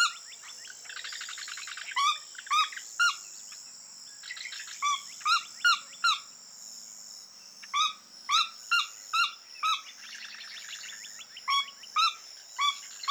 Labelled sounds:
Sora (Porzana carolina)
- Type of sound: call